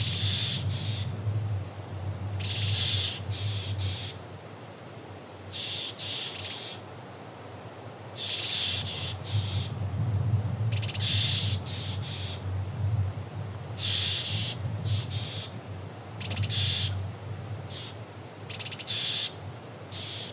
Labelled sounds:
Mexican Chickadee (Poecile sclateri)
- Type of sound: call